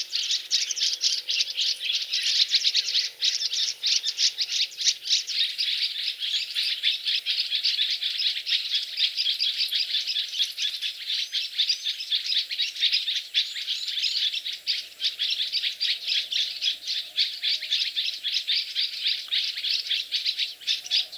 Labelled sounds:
Common Bulbul (Pycnonotus barbatus)